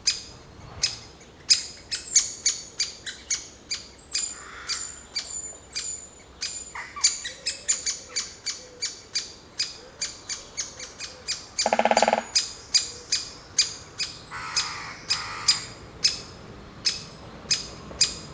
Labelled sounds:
Great Spotted Woodpecker (Dendrocopos major)